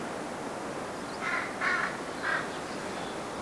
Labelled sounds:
Carrion Crow (Corvus corone)
- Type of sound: call
- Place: Rechka Mishiha village at Baikal Ringing Station, Tankhoy, Irkutsk, Russian Federation
- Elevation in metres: 461
- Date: 2018-05-27 07:32